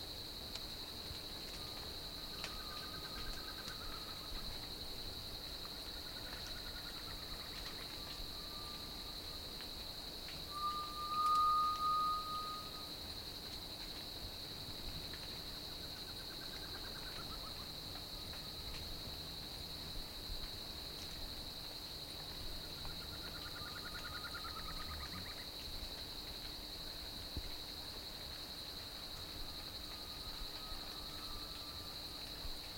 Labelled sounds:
Cinereous Tinamou (Crypturellus cinereus)
- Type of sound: song